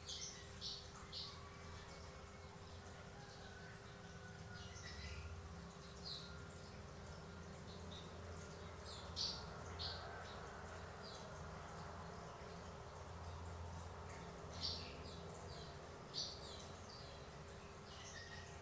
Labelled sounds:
Eurasian Crag Martin (Ptyonoprogne rupestris)